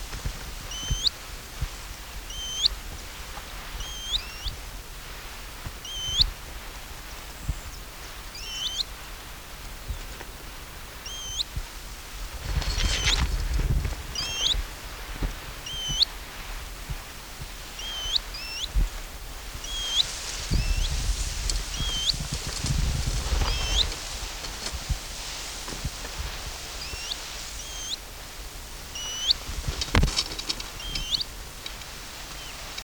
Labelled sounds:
Scribble-tailed Canastero (Asthenes maculicauda)
- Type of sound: call